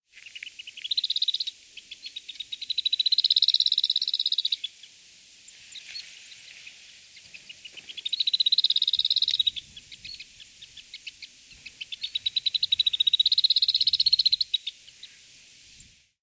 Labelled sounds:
Buff-breasted Earthcreeper (Upucerthia validirostris)
- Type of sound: song
- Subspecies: jelskii
- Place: Chiguata area, Peru
- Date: 2009-08-06 08:00
- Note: ID certainty 100%. (Archiv. tape 548 side A track 142 seq. A)